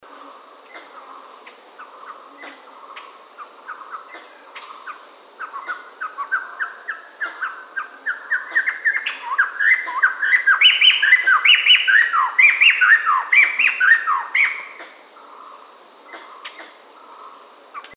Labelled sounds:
Black-hooded Laughingthrush (Garrulax milleti)
- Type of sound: song
- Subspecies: milleti
- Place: east of Ho Tuyen Lam Lake, Dalat Plateau, Lam Ha District, Lâm Đồng, Vietnam
- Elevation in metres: 1500
- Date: 2014-03-04 14:51
- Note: One bird in a small feeding flock, moving fairly rapidly through the forest at low levels. I believe this must be a song